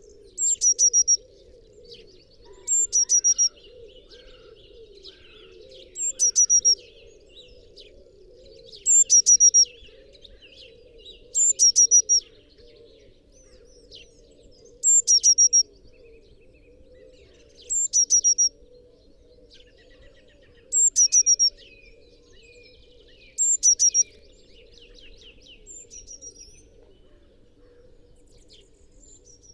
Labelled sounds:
Eurasian Blue Tit (Cyanistes caeruleus)